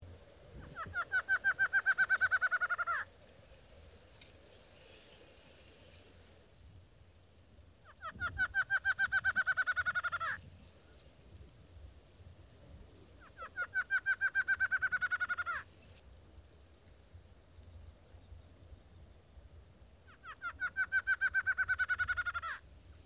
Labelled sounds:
Barred Antshrike (Thamnophilus doliatus)
- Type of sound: song
- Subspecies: capistratus
- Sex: male
- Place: Poções, Bahia, Brazil
- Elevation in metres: 850
- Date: 2017-07-05 1:40